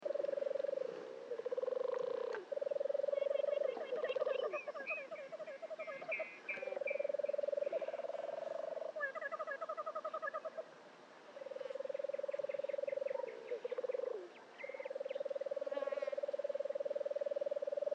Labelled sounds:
Lesser Nighthawk (Chordeiles acutipennis)
- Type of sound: call, song
- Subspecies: texensis
- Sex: male
- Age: adult
- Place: Whitewater Draw WA, near McNeal, Cochise Co, Arizona, United States
- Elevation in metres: 1200
- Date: 2020-04-29 18:50
- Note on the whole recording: same one on the ground making song and excited calls when another bird flew by low and close, the bird in flight also making excited calls; third in a series of recordings